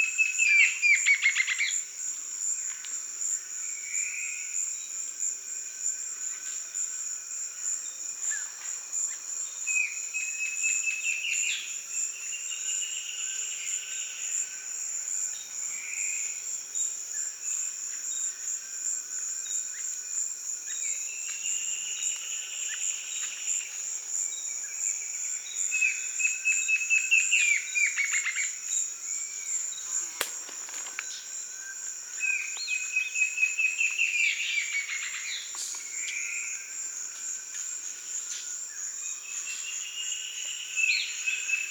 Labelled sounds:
Spix's Warbling Antbird (Hypocnemis striata)
- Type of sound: song